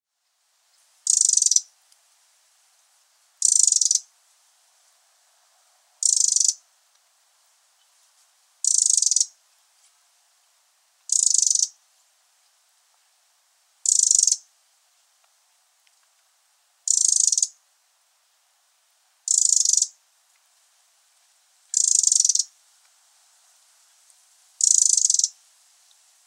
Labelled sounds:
Eurasian Wren (Troglodytes troglodytes)
- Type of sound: call, song
- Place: Lümanda vald, Saaremaa, Estonia
- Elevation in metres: 0
- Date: 2017-09-10 10:45
- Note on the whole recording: The song seems to be soft rather than far away. Recorded from webcam Beaver (Kobras), Lümanda vald, Saaremaa, Estonia